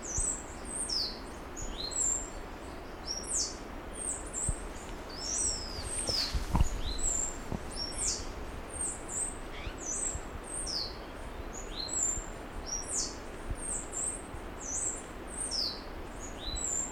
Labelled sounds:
Grey-browed Brushfinch (Arremon assimilis)